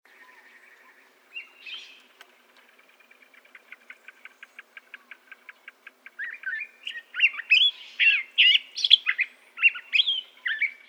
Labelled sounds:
Curve-billed Thrasher (Toxostoma curvirostre)
- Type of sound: call, song
- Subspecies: celsum
- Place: Portal, Arizona, United States
- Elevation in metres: 1400
- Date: 2013-10-13 07:26